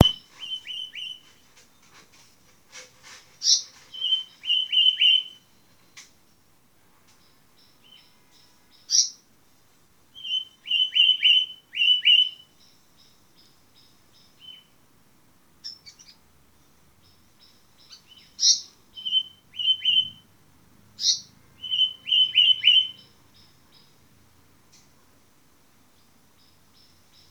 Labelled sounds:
African Paradise Flycatcher (Terpsiphone viridis)
- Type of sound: call, song
- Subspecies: viridis
- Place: Gwarinpa Estate, Abuja, Federal Capital Territory, Nigeria
- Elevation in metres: 460
- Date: 2021-08-05 15:00